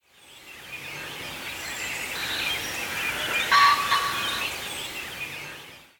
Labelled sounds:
Common Pheasant (Phasianus colchicus)
- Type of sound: call
- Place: Avesa, Verona, Veneto, Italy
- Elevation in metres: 100
- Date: 2019-03-10 08:00